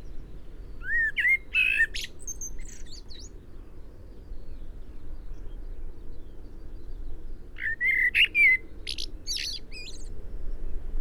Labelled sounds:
Common Blackbird (Turdus merula)
- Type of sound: song